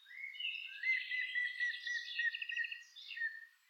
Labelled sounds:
Grey-headed Woodpecker (Picus canus)
- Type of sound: call
- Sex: male
- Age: adult
- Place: Neustadt bei Coburg, Oberfranken, Bayern, Germany
- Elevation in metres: 340
- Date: 2022-03-27 09:00